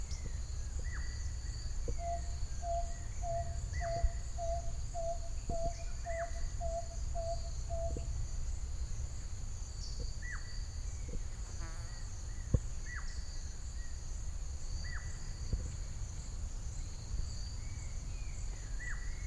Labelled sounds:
Miombo Pied Barbet (Tricholaema frontata)
- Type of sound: song
- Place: Lazy J Ranch, Lusaka, Zambia
- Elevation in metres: 1300
- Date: 2017-02-05 10:00